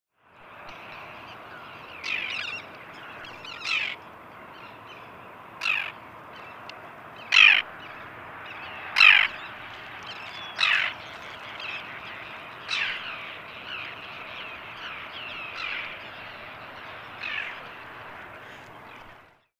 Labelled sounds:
Forster's Tern (Sterna forsteri)
- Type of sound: call
- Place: Bolsa Chica Ecological Preserve, Huntington Beach, Orange County, California, United States
- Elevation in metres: 0
- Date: 2015-04-07 07:10
- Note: flying with fish